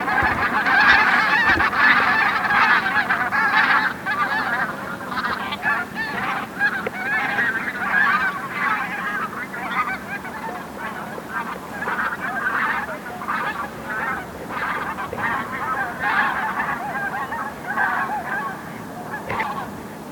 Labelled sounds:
Tundra Bean Goose (Anser serrirostris)
- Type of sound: call, flight call
- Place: Essen, Antwerpen, Vlaanderen, Belgium
- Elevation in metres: 20
- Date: 2020-12-08 09:00